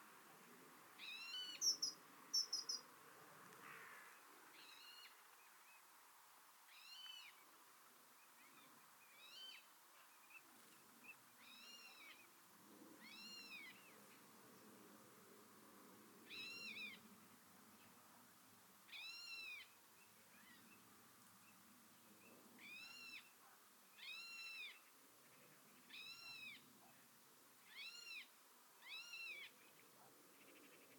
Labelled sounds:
Water Rail (Rallus aquaticus)
- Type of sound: call